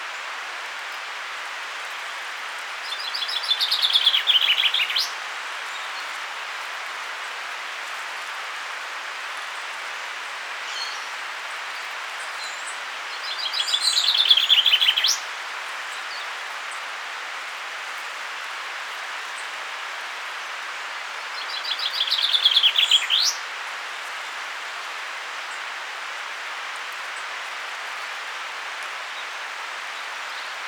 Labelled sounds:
Common Chaffinch (Fringilla coelebs)
- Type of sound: song